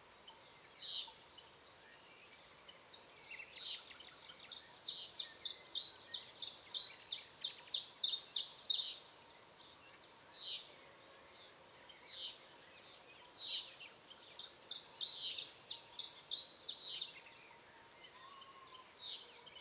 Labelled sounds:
Common Chiffchaff (Phylloscopus collybita)
- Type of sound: song